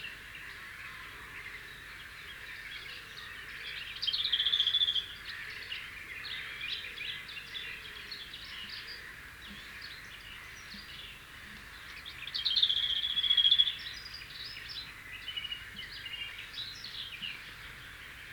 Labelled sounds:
Lesser Whitethroat (Curruca curruca)
- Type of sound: song